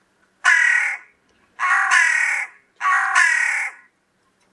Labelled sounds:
Hooded Crow (Corvus cornix)
- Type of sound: call, duet
- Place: Berlin-Kreuzberg, Germany
- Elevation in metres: 40
- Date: 2022-08-15 08:35